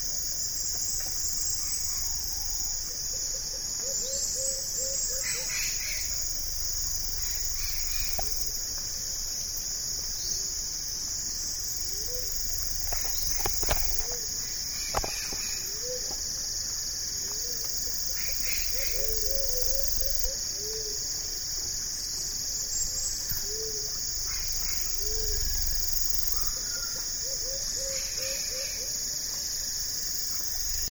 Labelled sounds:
Sula Cuckoo-Dove (Turacoena sulaensis)
- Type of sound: song